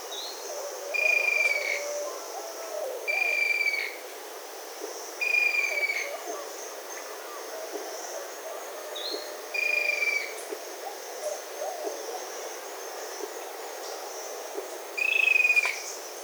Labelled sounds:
White-bellied Pygmy Tyrant (Myiornis albiventris)
- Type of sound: song
- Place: Quebrada Mishquiyacu, Moyobamba, San Martin, Peru
- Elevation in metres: 1100
- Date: 2023-11-03 08:30